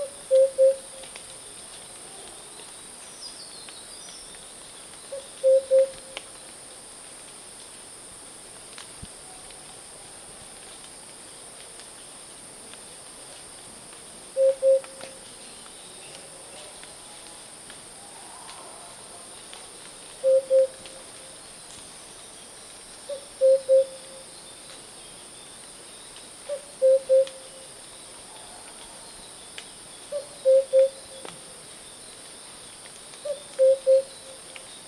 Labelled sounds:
Sunda Cuckoo (Cuculus lepidus)
- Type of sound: song